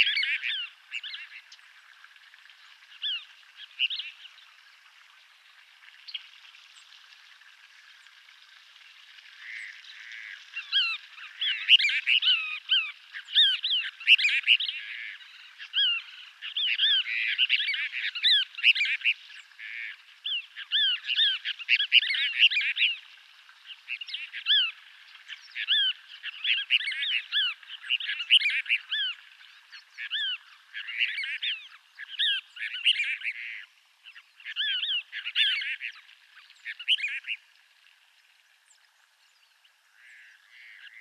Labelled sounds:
Cassin's Kingbird (Tyrannus vociferans)